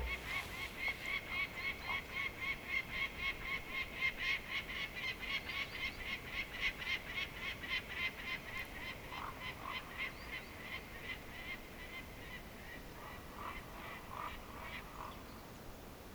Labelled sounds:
Peregrine Falcon (Falco peregrinus)
- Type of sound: alarm call, flight call
- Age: adult
- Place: Stupava, Malacky, Bratislavský kraj, Slovakia
- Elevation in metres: 320
- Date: 2023-02-01 10:30
- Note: one bird and three ravens, old quarry with high cliffs, beech forest around, cloudy, +4 degrees Celsius, breeze and low wind, high-passed